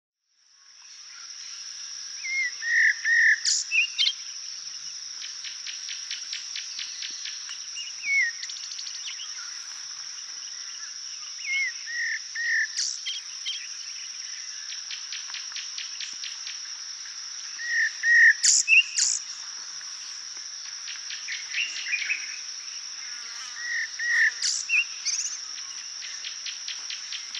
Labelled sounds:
Bare-eyed Thrush (Turdus tephronotus)